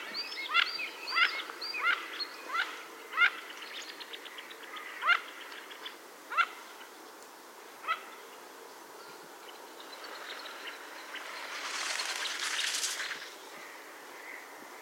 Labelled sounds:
Mandarin Duck (Aix galericulata)
- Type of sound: flight call
- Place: Diest, Vlaams-Brabant, Vlaanderen, Belgium
- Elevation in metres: 20
- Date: 2021-03-23 20:25
- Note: 3 birds in chase of each other making strange whistling noises; Approaching